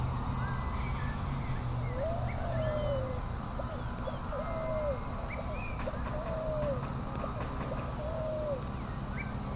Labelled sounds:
Red-billed Pigeon (Patagioenas flavirostris)
- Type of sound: song
- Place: Belmopan, Cayo District, Belize
- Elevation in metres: 70
- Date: 2022-07-20 06:30